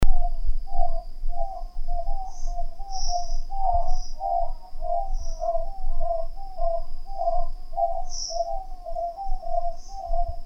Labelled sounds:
Toucan Barbet (Semnornis ramphastinus)
- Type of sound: song
- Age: adult
- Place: Altaquer, RN Rio Nambi, Narino, Colombia
- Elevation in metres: 1400
- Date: 2006-10-22 06:30
- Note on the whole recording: Bosque húmedo tropical sendero principal Reserva Natural Rio Ñambi - monitoreo de aves